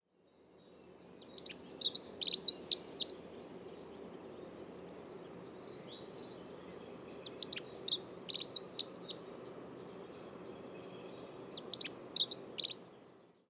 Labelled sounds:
Dunnock (Prunella modularis)
- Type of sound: song
- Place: Pont-audemer : Gémalto (La Véronne) (near Pont-Audemer), Eure, Normandy, France
- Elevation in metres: 10
- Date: 2024-04-20 08:13